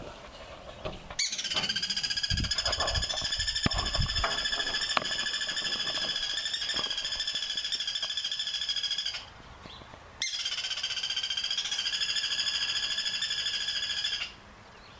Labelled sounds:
Crested Barbet (Trachyphonus vaillantii)
- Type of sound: call
- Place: Fleurdal, Bloemfontein, Free State, South Africa
- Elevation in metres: 1400
- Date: 2018-12-31 16:00